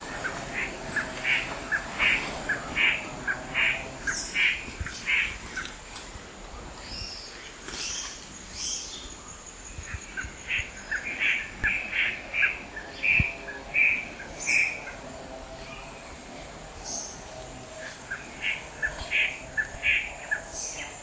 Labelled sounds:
Grey Antbird (Cercomacra cinerascens)
- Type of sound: song
- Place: Rio Grande forest reserve, Bolívar, Venezuela
- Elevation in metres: 160
- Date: 2015-02-08 01:00